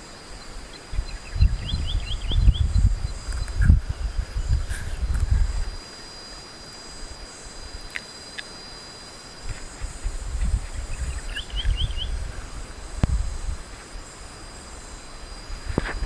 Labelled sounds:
African Yellow Warbler (Iduna natalensis)
- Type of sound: song